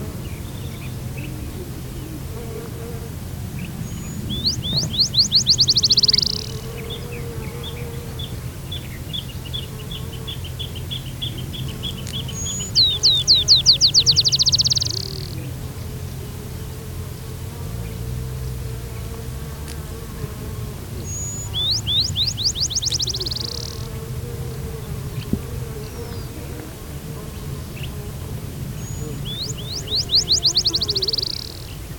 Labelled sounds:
Black-chinned Sparrow (Spizella atrogularis)
- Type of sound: song